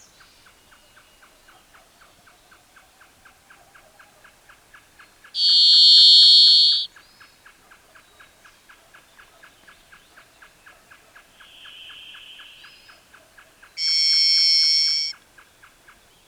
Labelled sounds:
Varied Thrush (Ixoreus naevius)
- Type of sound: song